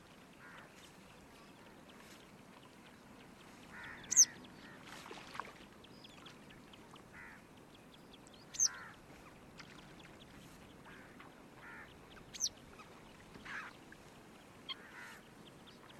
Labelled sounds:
Citrine Wagtail (Motacilla citreola)
- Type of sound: call
- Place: Salalah, Dhofar Governorate, Oman
- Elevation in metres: 10
- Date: 2019-11-13 08:00